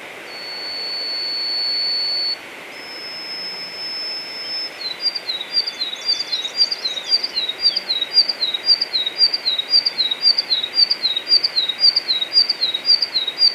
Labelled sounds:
Hume's Bush Warbler (Horornis brunnescens)